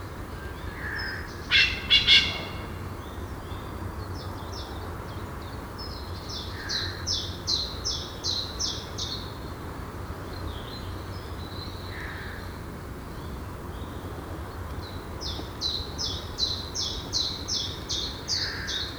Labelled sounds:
Lady Amherst's Pheasant (Chrysolophus amherstiae)
- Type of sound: call